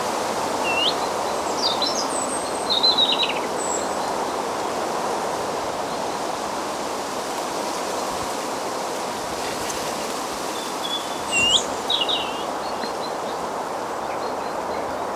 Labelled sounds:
Willow Warbler (Phylloscopus trochilus)
- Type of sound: call
- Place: Kerry Pike, Mount Desert, Cork, County Cork, Ireland
- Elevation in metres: 40
- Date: 2017-06-02 14:30